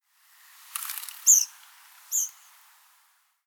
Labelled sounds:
Olive-backed Pipit (Anthus hodgsoni)
- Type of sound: call, flight call
- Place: Træna, Nordland, Norway
- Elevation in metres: 0
- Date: 2016-09-29 07:30
- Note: Bird released after ringing